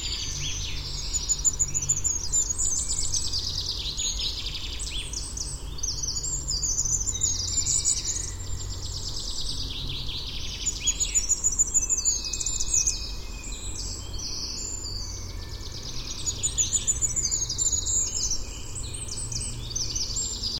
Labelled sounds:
Common Firecrest (Regulus ignicapilla)
- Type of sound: Song